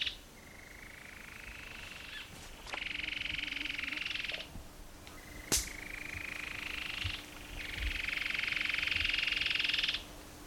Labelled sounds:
Cherrie's Antwren (Myrmotherula cherriei)